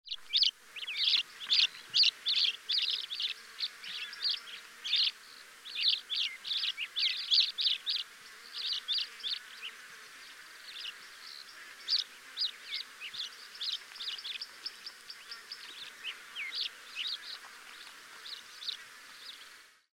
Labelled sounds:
Grey-backed Sparrow-Lark (Eremopterix verticalis)
- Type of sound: call
- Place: P2250, Tangua, Western Cape, South Africa
- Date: 2017-09-19 11:00